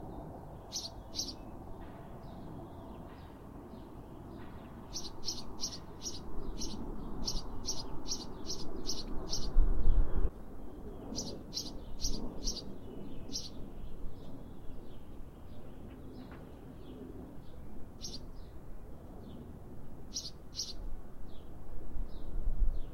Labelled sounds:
House Sparrow (Passer domesticus)
- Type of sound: call
- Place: Miguel Hidalgo (near Ciudad de México), Distrito Federal, Mexico
- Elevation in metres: 2300
- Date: 2015-06-11 16:00